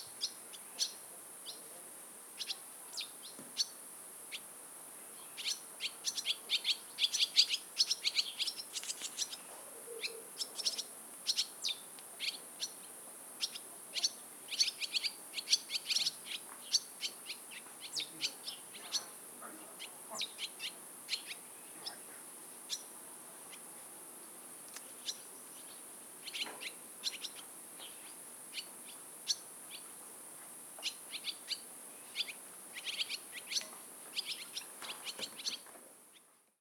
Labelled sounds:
Barn Swallow (Hirundo rustica)